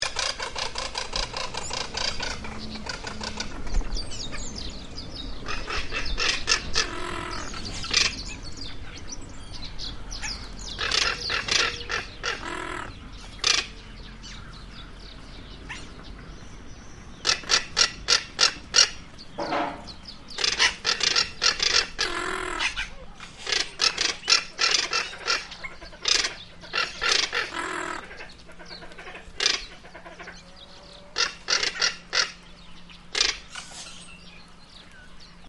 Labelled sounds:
Crested Caracara (Caracara plancus)
- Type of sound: call
- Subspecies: plancus
- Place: Pantanal Wildlife Center, MT, Brazil
- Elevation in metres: 110
- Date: 2011-09-02 06:05
- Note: Copulatory calls - sounds made before, during and after copulation. Recorded on lodge grounds. Habitat is tropical deciduous woodland